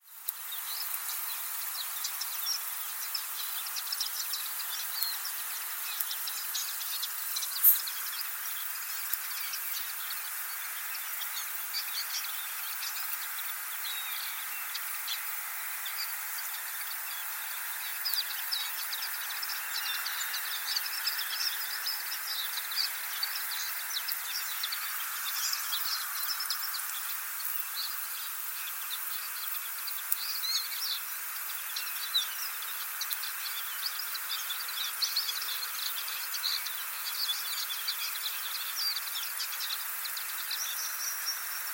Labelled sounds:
Common Linnet (Linaria cannabina)
- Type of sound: Fock, song
- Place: Praia do Forte do Cão, Caminha, Viana do Castelo, Portugal
- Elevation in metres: 0
- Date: 0221-09-18 12:10